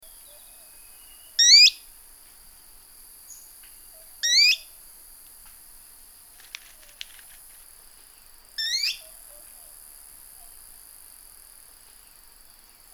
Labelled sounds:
Jet Manakin (Chloropipo unicolor)
- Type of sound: call
- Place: Santa Cecilia track, above Paquisha, Zamora-Chinchipe, Ecuador
- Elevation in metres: 1830
- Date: 2011-08-08 08:20
- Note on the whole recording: natural vocalization; calls from an unseen bird low in the understory. A couple of snapping sounds in this cut may be mechanical noises from this bird